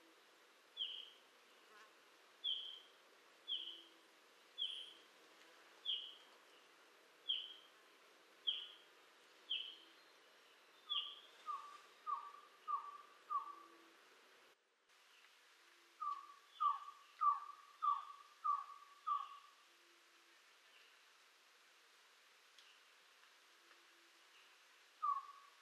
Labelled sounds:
Mountain Trogon (Trogon mexicanus)
- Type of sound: song